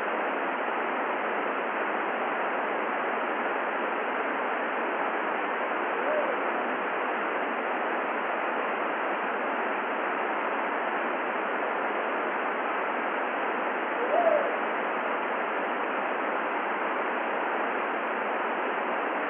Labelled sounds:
African Wood Owl (Strix woodfordii)
- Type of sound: call